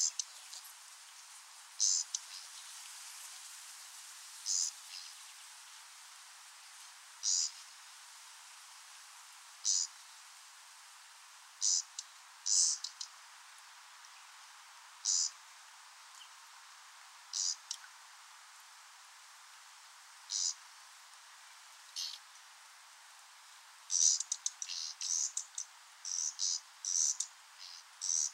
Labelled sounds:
Whinchat (Saxicola rubetra)